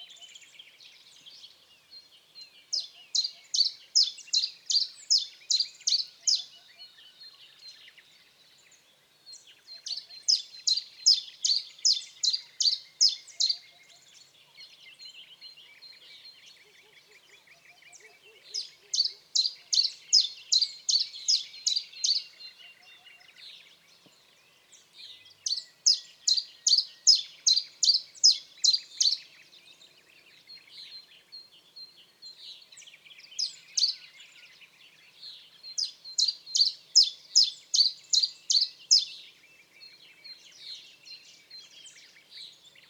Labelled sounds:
Common Chiffchaff (Phylloscopus collybita)
- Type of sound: song